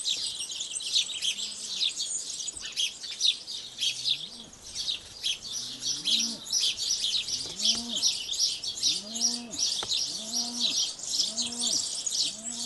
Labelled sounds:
House Sparrow (Passer domesticus)